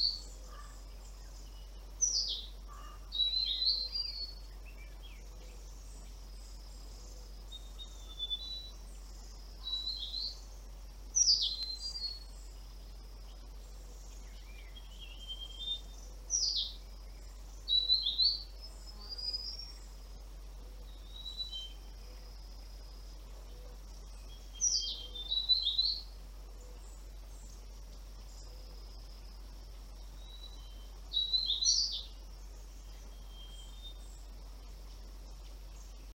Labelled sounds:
Mountain Tailorbird (Phyllergates cucullatus)